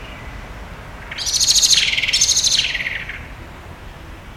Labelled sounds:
Common Blackbird (Turdus merula)
- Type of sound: alarm call
- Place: Arrondissement de Mulhouse (near Hagenthal-le-Haut), Haut-Rhin, Grand Est, France
- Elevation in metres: 380
- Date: 2024-02-19 18:30